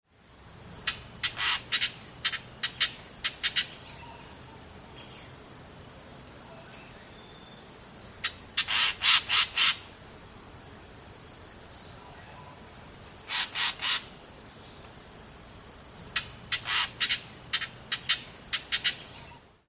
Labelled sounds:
Red-throated Ant Tanager (Habia fuscicauda)
- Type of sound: alarm call
- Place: Rancho Naturalista, Costa Rica
- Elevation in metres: 950
- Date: 2016-09-23 06:30
- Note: Recorded at the moth light; forested area. There was a Bicolored Hawk calling in the area that had many of the birds upset